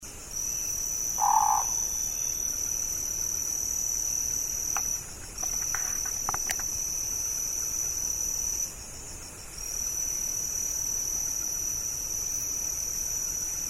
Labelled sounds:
Moluccan Scops Owl (Otus magicus)
- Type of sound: song
- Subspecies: leucospilus
- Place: Foli, Halmahera, Indonesia
- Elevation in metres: 150
- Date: 2011-08-22 19:00